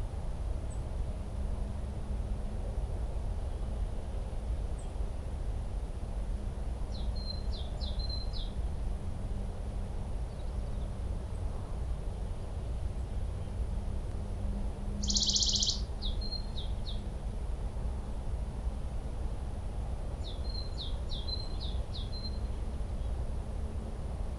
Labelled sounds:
Western Bonelli's Warbler (Phylloscopus bonelli)
- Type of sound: song